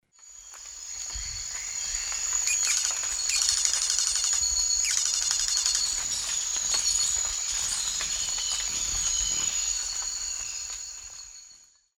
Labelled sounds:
Bronze-tailed Plumeleteer (Chalybura urochrysia)
- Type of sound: song
- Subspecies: urochrysia
- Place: Esmeraldas: Playa de Oro, village and vicinity, Río Santiago, Ecuador
- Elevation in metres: 130
- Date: 1997-08-12
- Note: Moore et al. 2013: Bird Sounds of Ecuador DVD 2 males in dispute